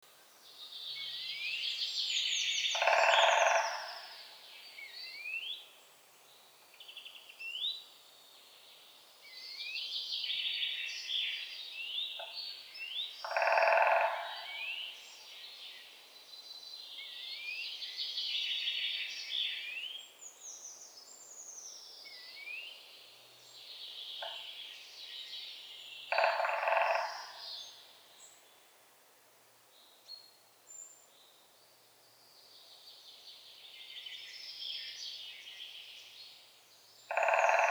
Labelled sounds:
Great Spotted Woodpecker (Dendrocopos major)
- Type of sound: drumming
- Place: Hagenheimer Wald near Hofstetten, Landsberg /Lech, Oberbayern, Bayern, Germany
- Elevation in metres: 700
- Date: 2010-05-16 06:34